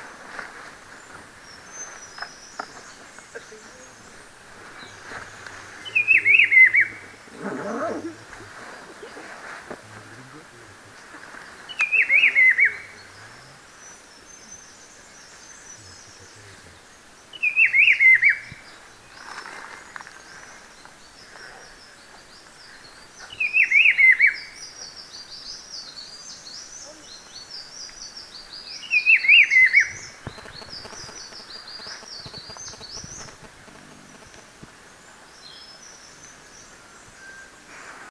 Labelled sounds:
Black-billed Peppershrike (Cyclarhis nigrirostris)
- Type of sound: song